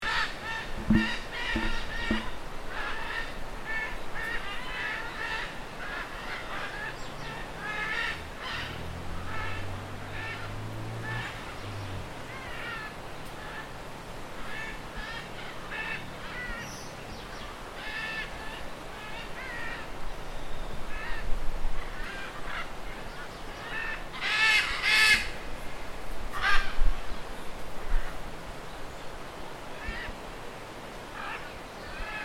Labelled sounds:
Military Macaw (Ara militaris)
- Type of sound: song
- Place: Liborina, Antioquia, Colombia
- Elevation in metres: 460
- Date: 2017-07-21 17:30
- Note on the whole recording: Flock flying over Cauca river and resting in long trees quite high in the canopy,especially on Ceiba pendandra and other canopy emergent trees. Recording distance was 25 meters at best